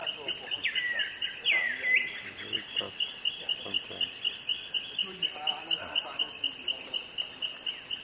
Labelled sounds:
African Emerald Cuckoo (Chrysococcyx cupreus)
- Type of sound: song
- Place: Kakum NP (walkway), Ghana
- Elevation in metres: 220
- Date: 2017-11-24 07:20